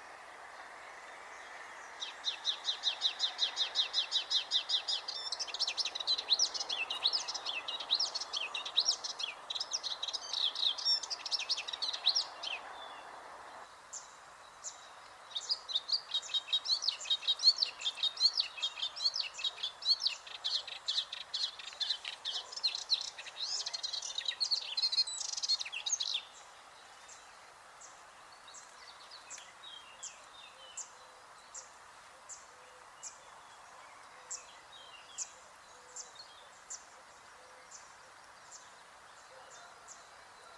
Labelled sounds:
Melodious Warbler (Hippolais polyglotta)